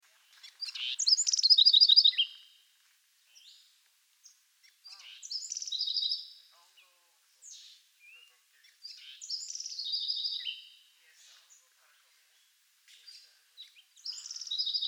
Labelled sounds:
House Wren (Troglodytes aedon)
- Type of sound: song
- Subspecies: cahooni
- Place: Cerro Cinco Millas, near Madera, Chihuahua, Mexico
- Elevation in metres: 2700
- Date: 2021-08-11 08:44